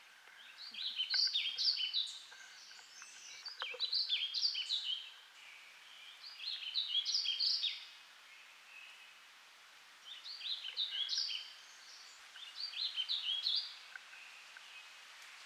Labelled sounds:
Warbling Vireo (Vireo gilvus)
- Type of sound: song
- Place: Olympia, Thurston County, Washington, United States
- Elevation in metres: 40
- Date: 2015-05-15 12:30